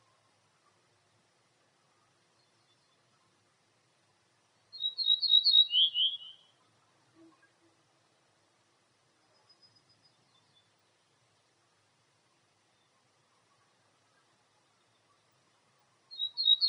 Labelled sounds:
Ortolan Bunting (Emberiza hortulana)
- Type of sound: song